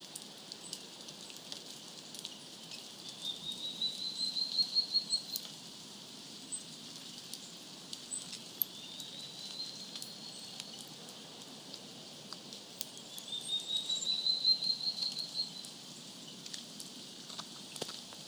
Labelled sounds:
Crescent-faced Antpitta (Grallaricula lineifrons)
- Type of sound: song
- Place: Termales de San Juan, PNN Puracé, Colombia
- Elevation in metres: 3200
- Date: 2016-08-10 07:30
- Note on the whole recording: Grabación realizada en el sendero hacia las termales de San Juan, en el punto 6 del recorrido. Otro grupo estaba usando playback en el punto 2 del recorrido e incidentalmente escuché este individuo y lo grabé. Area de matorrales bajos con Chusquea sp abundante en cercanías de una corriente de agua pequeña en bosque alto andino. Día nublado, sin viento, con neblina y ocasionales lloviznas. Usando playback el ave se acercó hasta ser vista entre matorrales y luego voló hacia dentro de estos